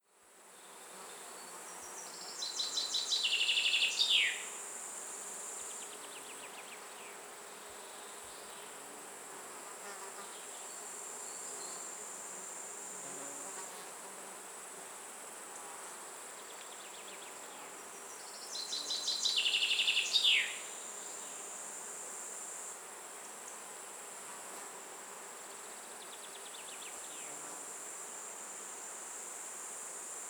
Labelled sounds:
Common Chaffinch (Fringilla coelebs)
- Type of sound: song
- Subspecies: coelebs
- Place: Saint-Julien-en-Beauchêne, Hautes-Alpes, Provence-Alpes-Côte d'Azur, France
- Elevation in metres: 1300
- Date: 2015-07-17 20:30
- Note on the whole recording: Same bird as XC262615. Also Tettigonia cantans bushcricket in the background. High-pass filter (750Hz, 6dB)